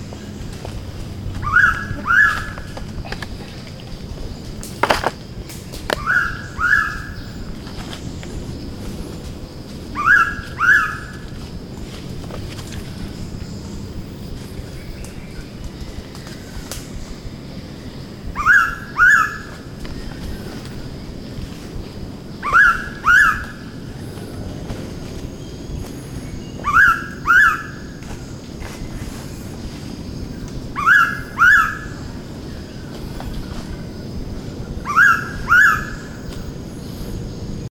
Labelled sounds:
Mangrove Pitta (Pitta megarhyncha)
- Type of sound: call